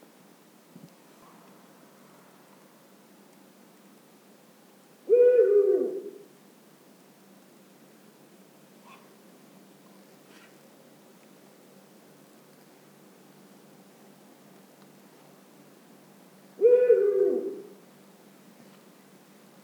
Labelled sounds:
Eurasian Eagle-Owl (Bubo bubo)
- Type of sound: song